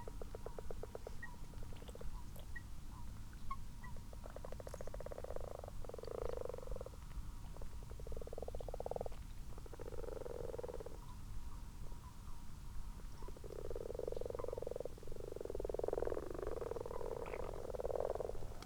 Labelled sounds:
Common Frog (Rana temporaria)
- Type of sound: advertisement call